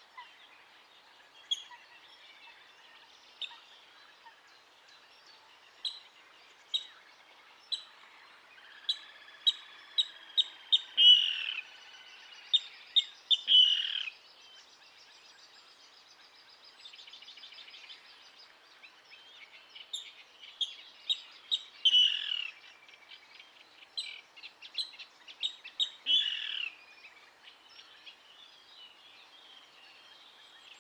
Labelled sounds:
Water Rail (Rallus aquaticus)
- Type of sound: song